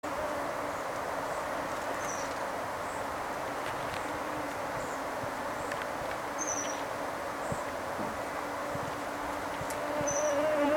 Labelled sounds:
Siberian Accentor (Prunella montanella)
- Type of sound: call
- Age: adult
- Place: Momskiy Natsional'nyy Ulus, Sakha Republic, Russian Federation
- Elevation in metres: 340
- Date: 2021-07-08 07:30